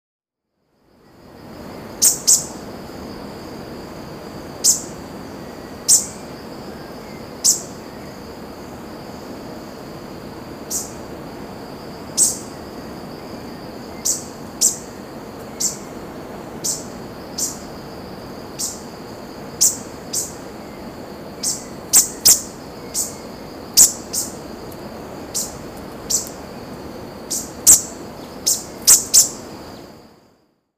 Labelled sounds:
Squamate Antbird (Myrmoderus squamosus)
- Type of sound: call
- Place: Guarau, Peruibe, Sao Paulo, Brazil
- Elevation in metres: 120
- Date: 2021-09-12 08:10